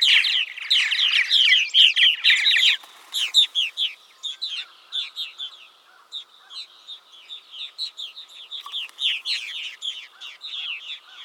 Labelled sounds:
Purple Martin (Progne subis)